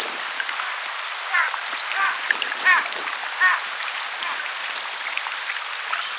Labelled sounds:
Spanish Imperial Eagle (Aquila adalberti)
- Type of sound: call
- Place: Parque Nacional de Monfragüe (near Torrejón el Rubio), Cáceres, Extremadura, Spain
- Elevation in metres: 260
- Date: 2018-07-01 07:00